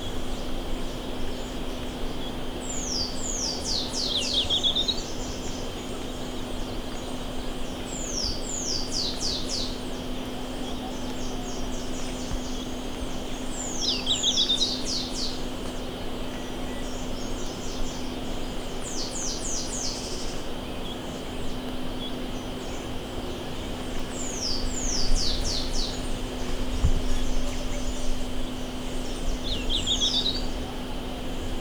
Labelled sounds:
Choco Tyrannulet (Zimmerius albigularis)
- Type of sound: song
- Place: Distrito Metropolitano de Quito, Pichincha, Parroquia Nanegalito, Nueva Granada, Hacienda Los Yumbos, Ecuador
- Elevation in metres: 1600
- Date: 2023-05-14 06:11